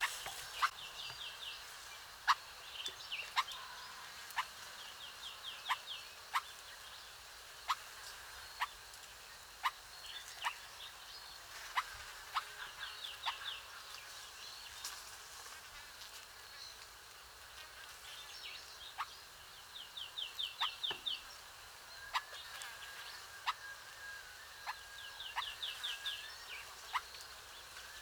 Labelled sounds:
Blue Mockingbird (Melanotis caerulescens)
- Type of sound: call
- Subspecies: caerulescens
- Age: juvenile
- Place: Monte Alban, Oaxaca, Mexico
- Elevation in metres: 1900
- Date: 2022-07-15 11:19
- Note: wildtronics mono amplified TAscam Dr05 fledging bird molting to Immature